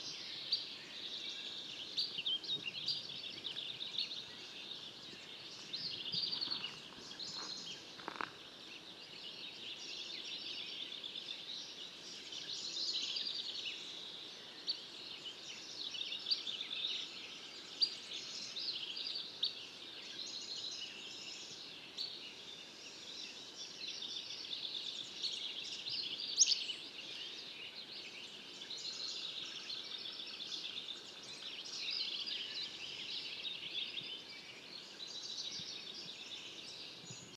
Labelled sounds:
Hammond's Flycatcher (Empidonax hammondii)
- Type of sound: call